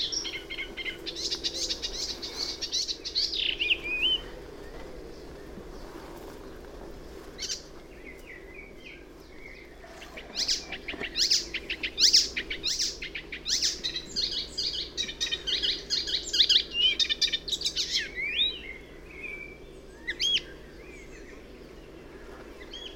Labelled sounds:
Icterine Warbler (Hippolais icterina)
- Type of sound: song